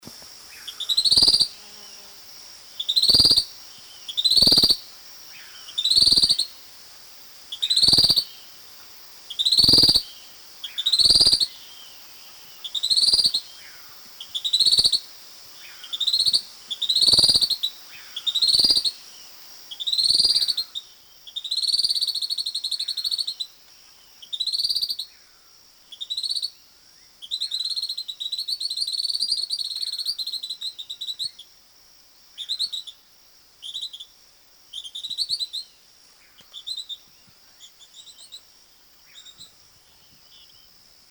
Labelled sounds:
Tropical Kingbird (Tyrannus melancholicus)
- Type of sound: call
- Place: Cockscomb Basin Jaguar Preserve, Dangriga Prov., Belize
- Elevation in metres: 70
- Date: 1994-03-16
- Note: Natural pre-dawn vocalizations